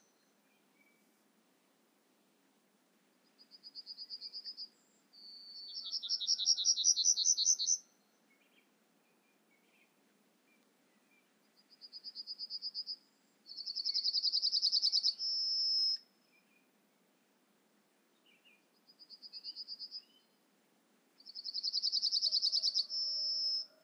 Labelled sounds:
Yellowhammer (Emberiza citrinella)
- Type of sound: song